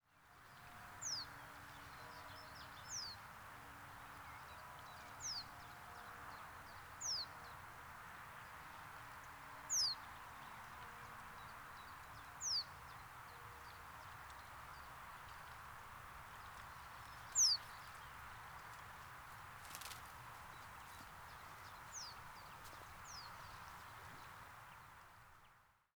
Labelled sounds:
Common Reed Bunting (Emberiza schoeniclus)
- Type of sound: call
- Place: Gemeinde Mäder (near Mäder), Feldkirch District, Vorarlberg, Austria
- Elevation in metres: 420
- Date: 2023-04-02 08:00